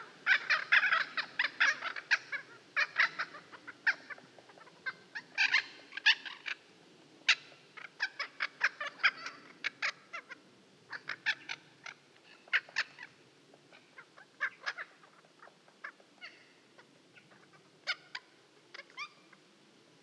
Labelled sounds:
Thick-billed Parrot (Rhynchopsitta pachyrhyncha)
- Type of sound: call